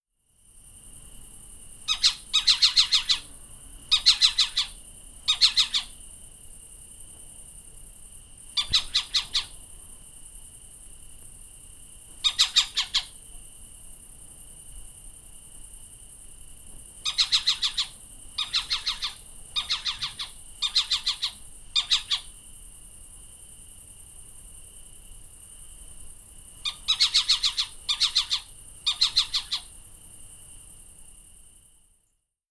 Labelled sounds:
Little Owl (Athene noctua)
- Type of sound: alarm call
- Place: San Marco dei Cavoti, Benevento, Campania, Italy
- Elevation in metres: 700
- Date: 2015-07-29 21:30